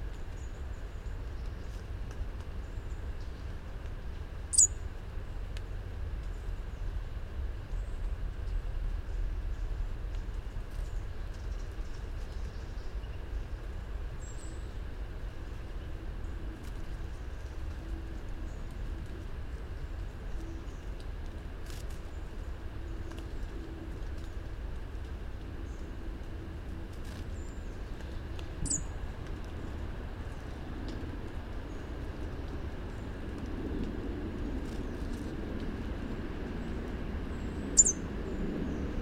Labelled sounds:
Red Warbler (Cardellina rubra)
- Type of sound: call